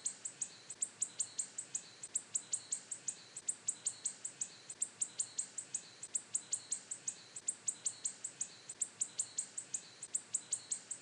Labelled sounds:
Wood Warbler (Phylloscopus sibilatrix)
- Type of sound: song